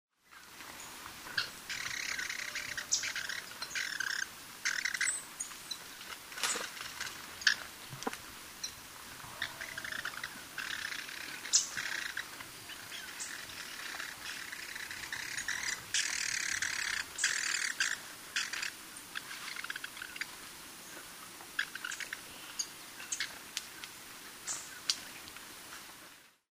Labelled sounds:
Rufous-crowned Tody-Flycatcher (Poecilotriccus ruficeps)